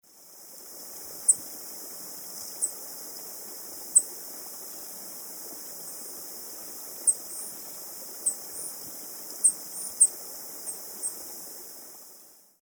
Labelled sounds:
Pale-naped Brushfinch (Atlapetes pallidinucha)
- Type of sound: call
- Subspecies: papallactae
- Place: Napo: near Papallacta hot springs, Ecuador
- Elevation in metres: 3250